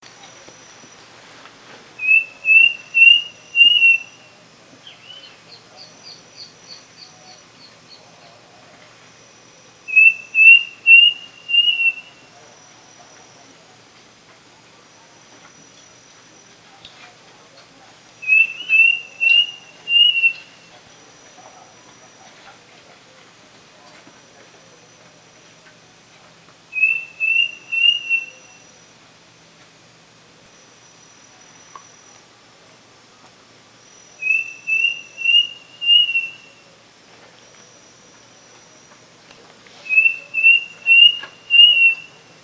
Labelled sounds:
Striped Cuckoo (Tapera naevia)
- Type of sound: call, song
- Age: adult
- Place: Santa Rita do Novo Destino, Goiás, Chácara Jayrson, Brazil
- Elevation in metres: 500
- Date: 2020-07-09 17:58